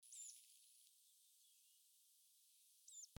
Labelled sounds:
Red-throated Pipit (Anthus cervinus)
- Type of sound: call
- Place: Kiat Ngong wetland, Laos
- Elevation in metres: 150
- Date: 2008-12-20 06:00